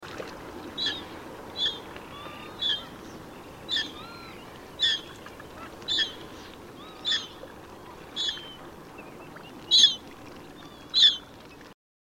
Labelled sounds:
Water Rail (Rallus aquaticus)
- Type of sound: call
- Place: Birieux, Ain, Auvergne-Rhône-Alpes, France
- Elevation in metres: 280
- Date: 2020-09-26 09:30